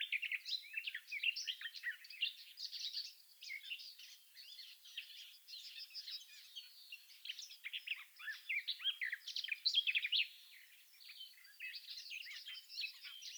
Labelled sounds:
Garden Warbler (Sylvia borin)
- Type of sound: song